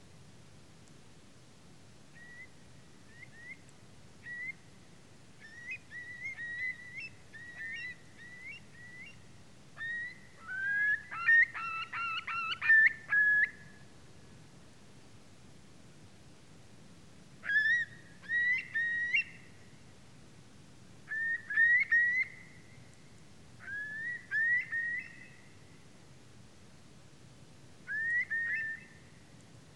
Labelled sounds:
Eurasian Curlew (Numenius arquata)
- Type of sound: nocturnal flight call
- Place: Barleycove, County Cork, Ireland
- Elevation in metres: 0
- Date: 2022-08-04 02:00